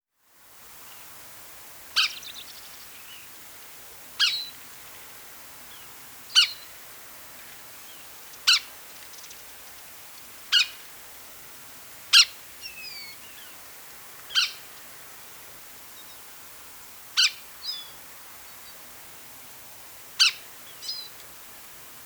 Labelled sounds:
Canyon Towhee (Melozone fusca)
- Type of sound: call
- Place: Madera Canyon area, AZ, United States
- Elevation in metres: 1500
- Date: 2022-05-05 05:58